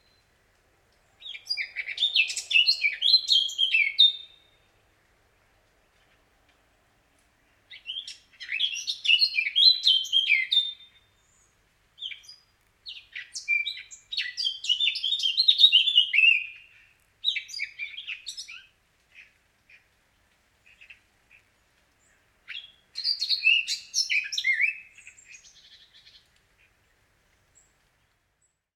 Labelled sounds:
Eurasian Blackcap (Sylvia atricapilla)
- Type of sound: song